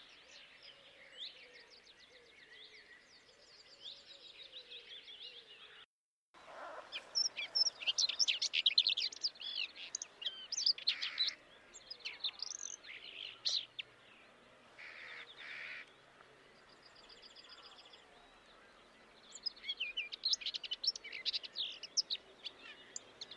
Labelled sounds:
Common Whitethroat (Curruca communis)